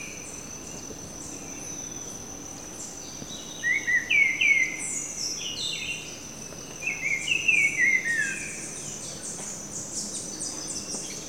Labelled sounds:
Slate-colored Grosbeak (Saltator grossus)
- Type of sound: song